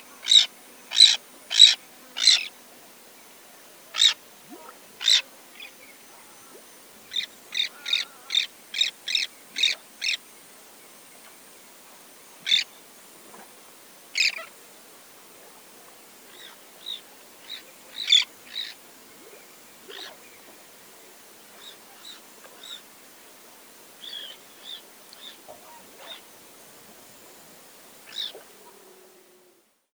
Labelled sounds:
White-winged Tern (Chlidonias leucopterus)
- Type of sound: call